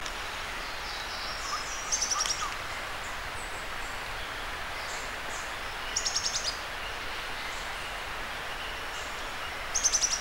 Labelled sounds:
Bay-ringed Tyrannulet (Phylloscartes sylviolus)
- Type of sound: song
- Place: Intervales National Park, Sao Paulo, Brazil
- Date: 2004-08-05 06:45
- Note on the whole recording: ID certainty 100%. (Archiv. tape 330 side B track 16 seq. A)